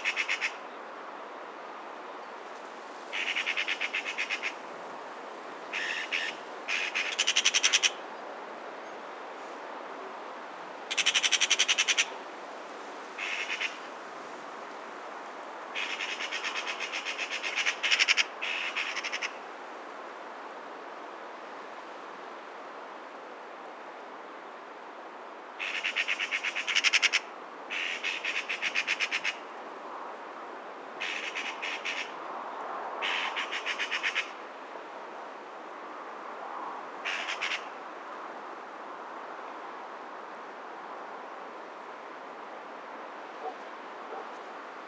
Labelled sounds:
Eurasian Magpie (Pica pica)
- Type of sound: call